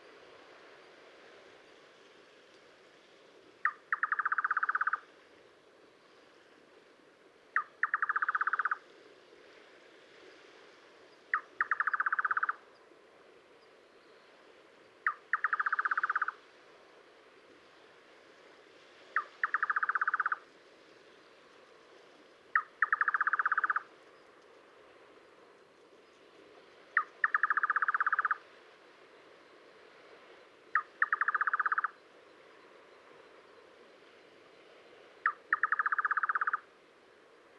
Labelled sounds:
Madagascar Nightjar (Caprimulgus madagascariensis)
- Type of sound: song